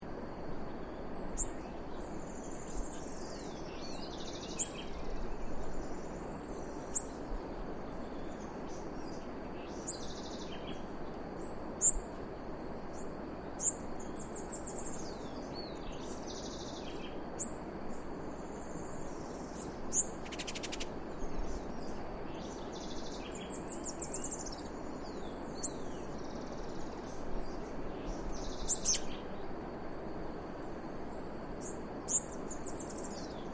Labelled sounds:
Lemon-rumped Tanager (Ramphocelus icteronotus)
- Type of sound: call
- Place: Mindo, Pichincha, Ecuador
- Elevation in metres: 1200
- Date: 2011-04-18 07:19
- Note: tzip notes, from a tree at forest edge adjacent to open field